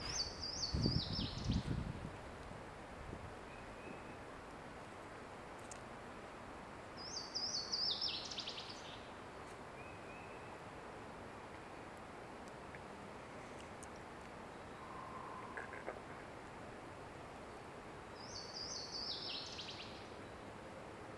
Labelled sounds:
Louisiana Waterthrush (Parkesia motacilla)
- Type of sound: song
- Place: Estabrook Woods, Concord, Massachusetts, United States
- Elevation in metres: 60
- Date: 2014-04-29 09:30